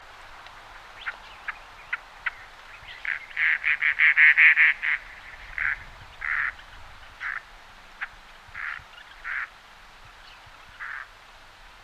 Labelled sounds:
Cactus Wren (Campylorhynchus brunneicapillus)
- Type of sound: song
- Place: Saguaro National Park, AZ, United States
- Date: 2007-02-19 06:40
- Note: ID certainty 100%. (Archiv. tape 500 side A track 386 seq. B)